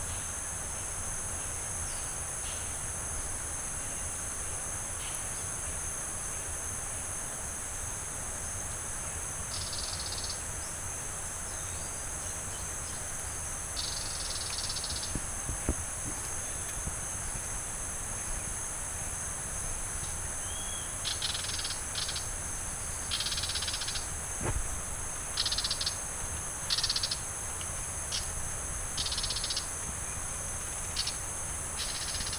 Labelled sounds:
Bay Wren (Cantorchilus nigricapillus)